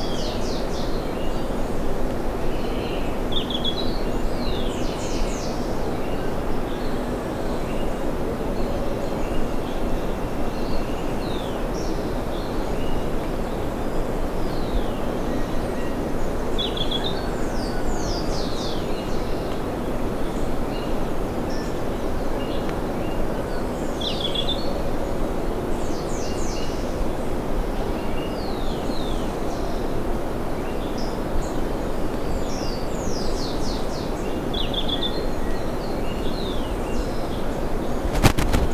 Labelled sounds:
Choco Tyrannulet (Zimmerius albigularis)
- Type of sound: dawn song